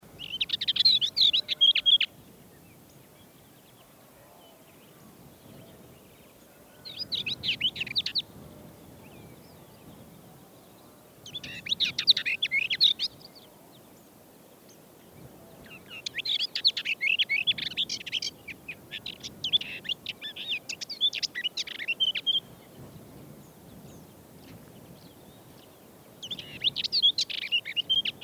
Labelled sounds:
Lesser Whitethroat (Curruca curruca)
- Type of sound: song
- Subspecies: halimodendri
- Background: Crested Lark (Galerida cristata), Tree Pipit (Anthus trivialis)
- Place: Komsomolskoe/Kazakhstan, Kazakhstan
- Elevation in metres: 226
- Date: 2011-04-10 07:26